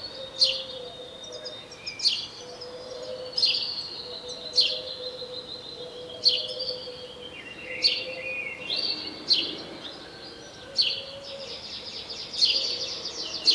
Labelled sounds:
House Sparrow (Passer domesticus)
- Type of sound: call